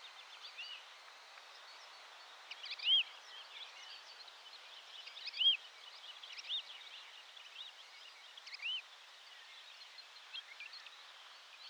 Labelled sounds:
Woodlark (Lullula arborea)
- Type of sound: call